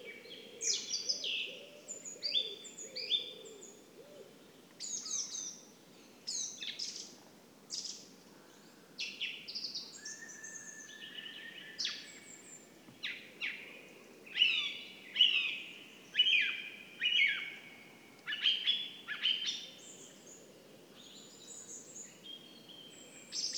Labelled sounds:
Song Thrush (Turdus philomelos)
- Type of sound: song